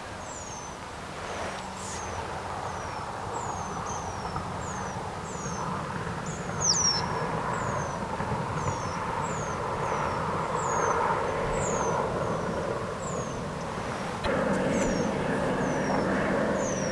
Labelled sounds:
Eurasian Penduline Tit (Remiz pendulinus)
- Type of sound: call